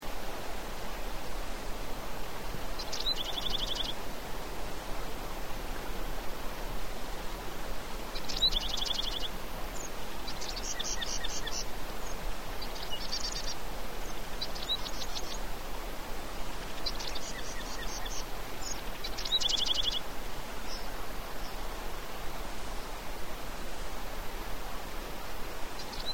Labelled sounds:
Grass Wren (Cistothorus platensis)
- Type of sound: song
- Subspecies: tucumanus
- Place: Río Milluni high camp, near Titi Amaya; Inquisivi, La Paz, Bolivia
- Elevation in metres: 3650
- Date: 1993-11-23 16:00
- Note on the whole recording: Also some wind noise